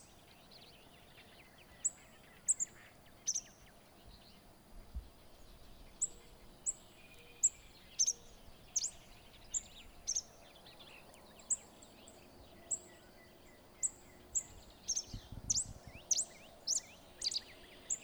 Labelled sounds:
Botteri's Sparrow (Peucaea botterii)
- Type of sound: song